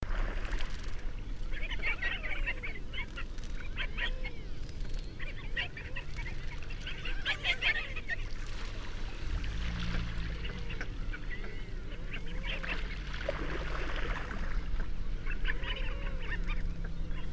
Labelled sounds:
Common Pochard (Aythya ferina)
- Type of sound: call
- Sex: female, male
- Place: Holmen, Tåkern, Ödeshög Municipality, Östergötlands län, Sweden
- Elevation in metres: 90
- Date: 2021-05-21 11:00
- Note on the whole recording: A group of 10 pochards most males and 2or 3 females